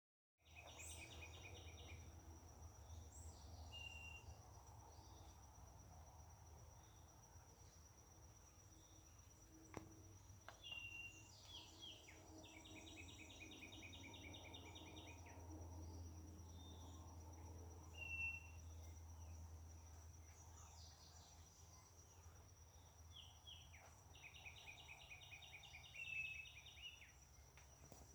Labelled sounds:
Black-striped Sparrow (Arremonops conirostris)
- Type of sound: song
- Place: Parque Natural Regional El Vínculo, Buga, Valle del Cauca, Colombia
- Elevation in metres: 1000
- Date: 2018-11-22 11:30